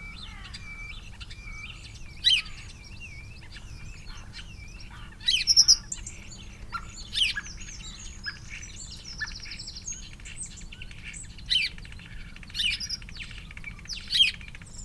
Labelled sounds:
Common Starling (Sturnus vulgaris)